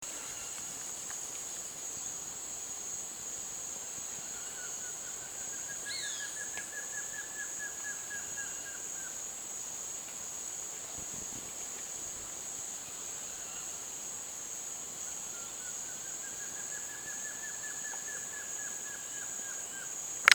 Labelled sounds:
Buff-throated Woodcreeper (Xiphorhynchus guttatus)
- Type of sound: song
- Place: Cerritos, Guaviare, Colombia
- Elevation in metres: 240
- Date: 2017-05-13 15:30